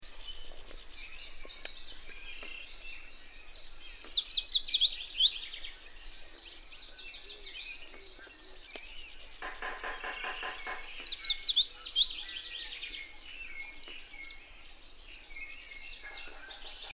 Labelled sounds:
Brown-headed Cowbird (Molothrus ater)
- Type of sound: km south of Fishing Lake, SK call, song
- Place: Canada
- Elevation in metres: 3
- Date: 2013-05-28 04:22